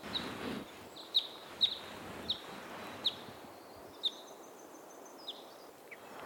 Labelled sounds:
Red Crossbill (Loxia curvirostra)
- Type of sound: call, flight call
- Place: Great Britain (near Glen Tanar), Aberdeenshire, Scotland, United Kingdom
- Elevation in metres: 320
- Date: 2020-03-19 09:00